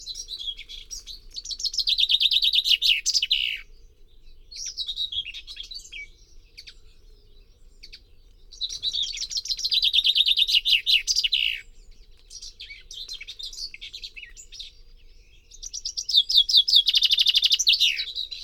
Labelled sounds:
Common Chaffinch (Fringilla coelebs)
- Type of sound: song
- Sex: male
- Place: Ryedale District (near Helperthorpe), North Yorkshire, England, United Kingdom
- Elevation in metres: 80
- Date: 2009-06-21 05:45